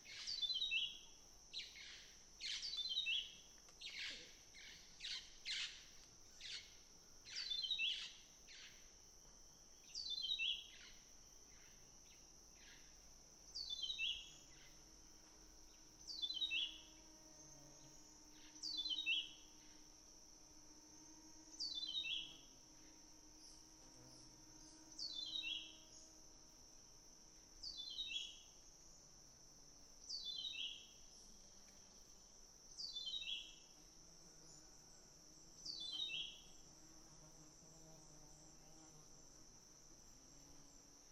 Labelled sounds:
Grey-breasted Wood Wren (Henicorhina leucophrys)
- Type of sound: song